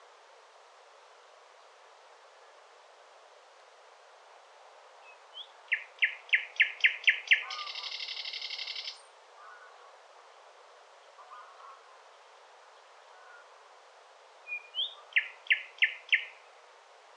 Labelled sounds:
Thrush Nightingale (Luscinia luscinia)
- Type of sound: song
- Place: Netherlands Lelystad, Lelystad, Flevoland, Netherlands
- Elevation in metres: 0
- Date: 2022-05-24 22:55